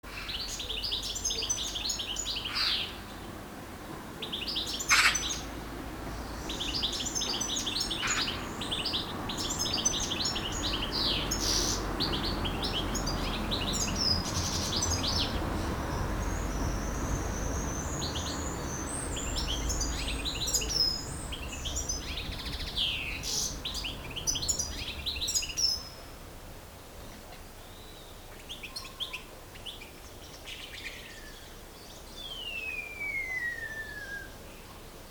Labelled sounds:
European Goldfinch (Carduelis carduelis)
- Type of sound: song
- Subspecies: colchica
- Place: Krym, Russian Federation
- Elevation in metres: 10
- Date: 2017-06-06 06:30